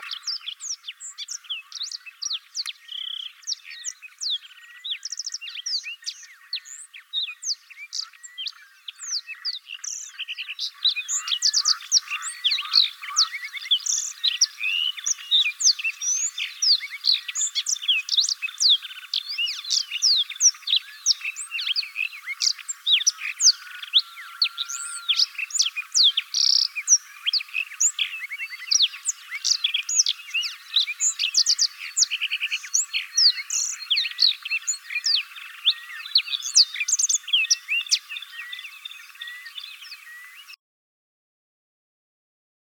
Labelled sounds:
Black-throated Canary (Crithagra atrogularis)
- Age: adult
- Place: City of Matlosana (near Klerksdorp), Southern DC, North West, South Africa
- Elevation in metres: 1400
- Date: 2020-11-25 08:00
- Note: Calling from top of tree